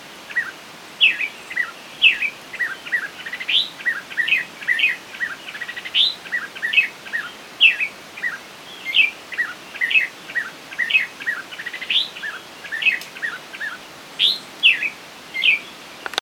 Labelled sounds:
Red-whiskered Bulbul (Pycnonotus jocosus)
- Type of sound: song